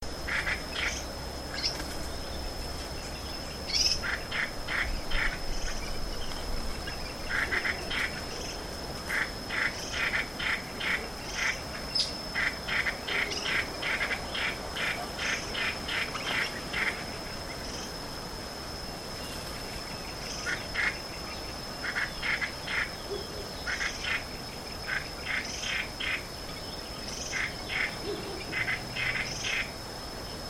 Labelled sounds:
Terrestrial Brownbul (Phyllastrephus terrestris)
- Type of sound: call
- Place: Dassie Trail (near East London), Amatole, Eastern Cape, South Africa
- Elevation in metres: 10
- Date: 2021-12-26 17:30